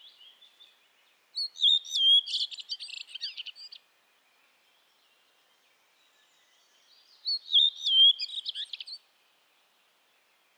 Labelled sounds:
Redwing (Turdus iliacus)
- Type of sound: song